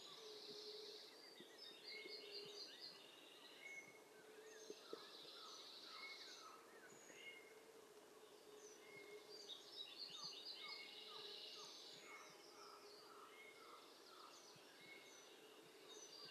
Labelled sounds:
Mountain Trogon (Trogon mexicanus)
- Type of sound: song